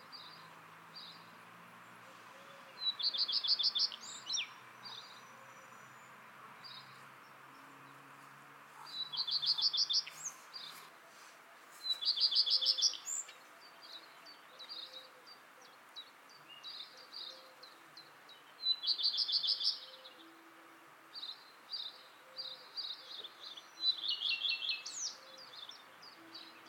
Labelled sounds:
Common Redstart (Phoenicurus phoenicurus)
- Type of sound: song